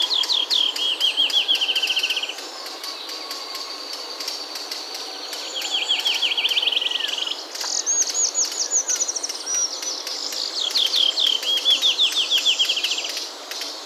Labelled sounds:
Stripe-throated Jery (Neomixis striatigula)
- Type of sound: song